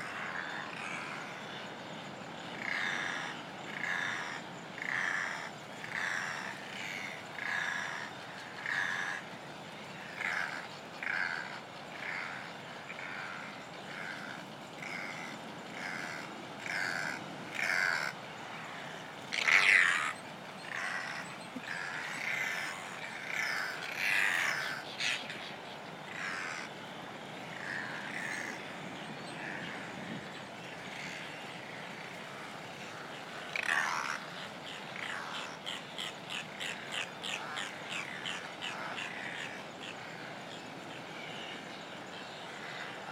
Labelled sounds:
Brown Noddy (Anous stolidus)
- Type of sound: nocturnal flight call